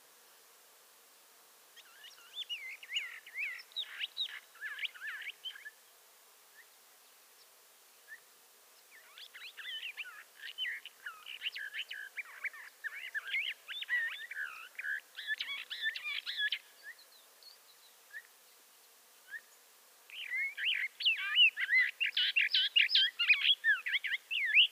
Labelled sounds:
Grey Thrasher (Toxostoma cinereum)
- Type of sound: song